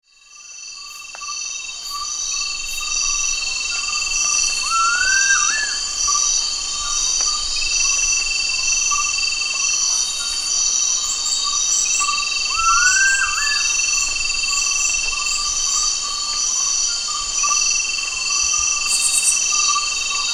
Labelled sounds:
Gould's Frogmouth (Batrachostomus stellatus)
- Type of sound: song
- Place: Danum Valley, Sabah, Borneo, Malaysia
- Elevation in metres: 240